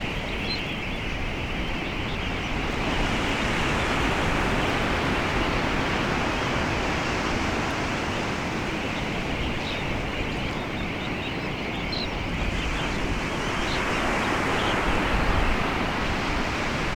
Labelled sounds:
Dunlin (Calidris alpina)
- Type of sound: call
- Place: 8th Street Jetty, Avalon, Cape May County, New Jersey, United States
- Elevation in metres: 0
- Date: 2017-01-19 12:46